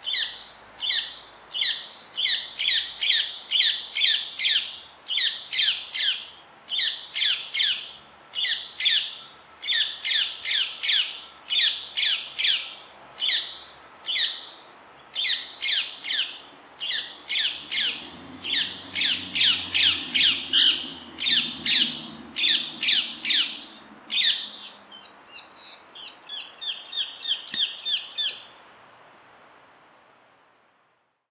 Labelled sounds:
Rose-ringed Parakeet (Psittacula krameri)